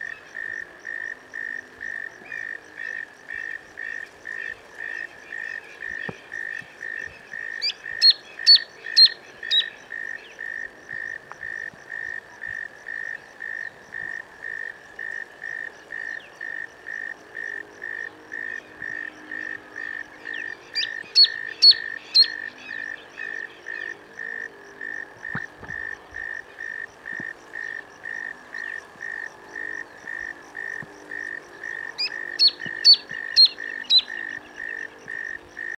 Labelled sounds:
Freckle-breasted Thornbird (Phacellodomus striaticollis)
- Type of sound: song